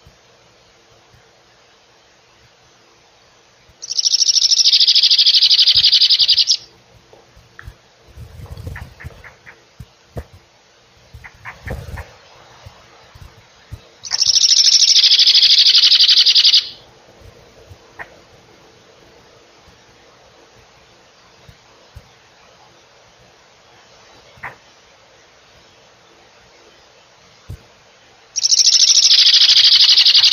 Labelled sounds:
Greenish Yellow Finch (Sicalis olivascens)
- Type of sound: song